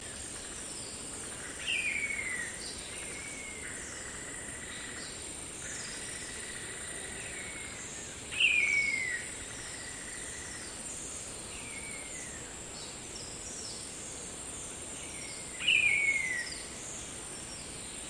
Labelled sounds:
Honeyguide Greenbul (Baeopogon indicator)
- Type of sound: song
- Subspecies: leucurus
- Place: Parc National du Banco, Ivory Coast
- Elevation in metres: 30
- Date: 2016-07-01 10:00
- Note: Two birds responding to one another's calls